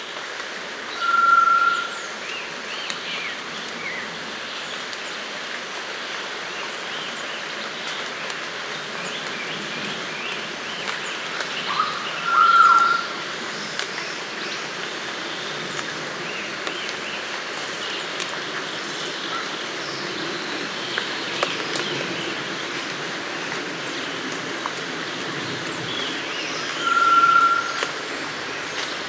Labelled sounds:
Solitary Tinamou (Tinamus solitarius)
- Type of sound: call
- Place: Rio do Júlio, Joinville, Santa Catarina, Brazil
- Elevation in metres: 800
- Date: 2022-12-28 08:30